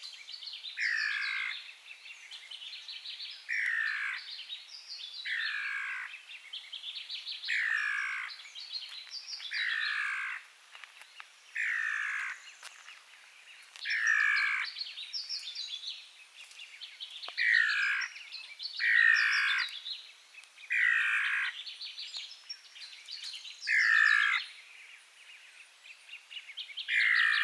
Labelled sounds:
Giant Antshrike (Batara cinerea)
- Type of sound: call